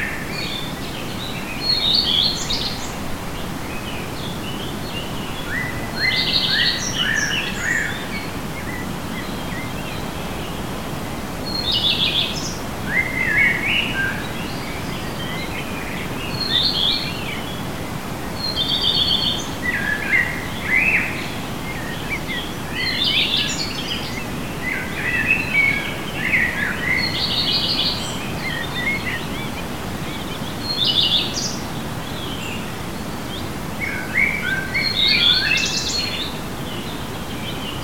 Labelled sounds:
Common Redstart (Phoenicurus phoenicurus)
- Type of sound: song